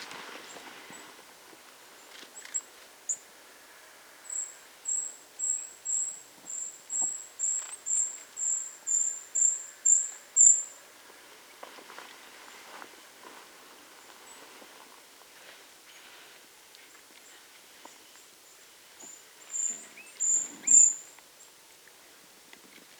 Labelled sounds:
Eurasian Treecreeper (Certhia familiaris)
- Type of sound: alarm call, call, flight call
- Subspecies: corsa
- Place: Quenza, Corse-du-Sud, Corse, France
- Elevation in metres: 1200
- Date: 2019-04-06 07:00